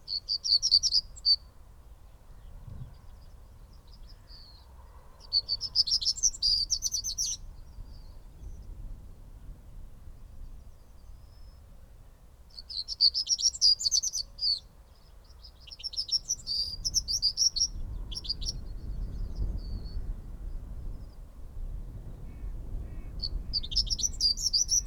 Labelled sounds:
Yellowhammer (Emberiza citrinella)
- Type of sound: song